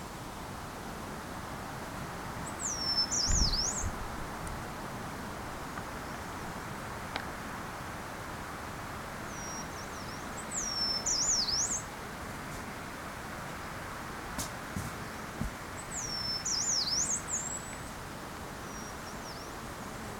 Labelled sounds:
Yellow-browed Warbler (Phylloscopus inornatus)
- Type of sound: song